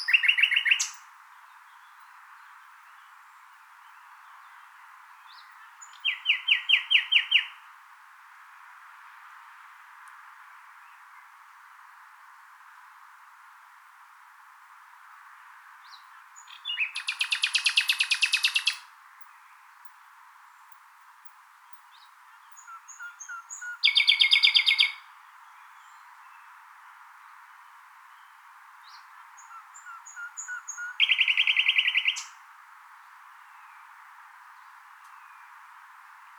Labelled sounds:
Common Nightingale (Luscinia megarhynchos)
- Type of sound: song